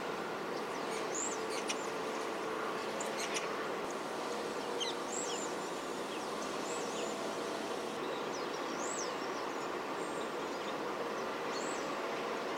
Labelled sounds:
Common Starling (Sturnus vulgaris)
- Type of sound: subsong
- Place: Villebon-sur-Yvette, Essonne, Île-de-France, France
- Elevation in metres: 50
- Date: 2020-11-13 11:00
- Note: Hi all! Do you confirm Sturnus vulgaris call/song ? regards CJ